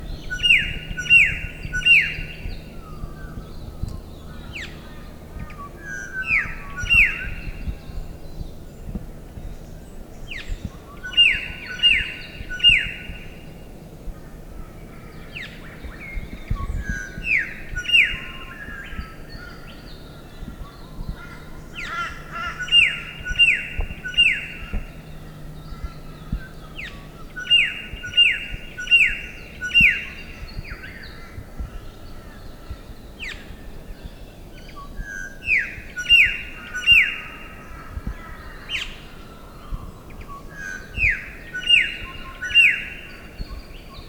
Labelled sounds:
Australasian Figbird (Sphecotheres vieilloti)
- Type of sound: song
- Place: Carindale, Brisbane City, Queensland, Australia
- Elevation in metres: 30
- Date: 2023-10-24 05:00